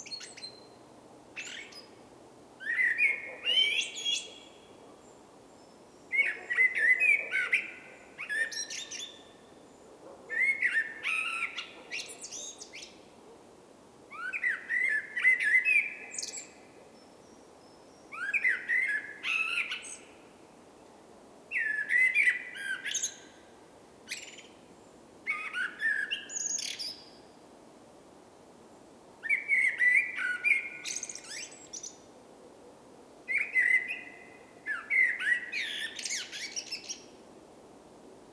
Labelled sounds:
Common Blackbird (Turdus merula)
- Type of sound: song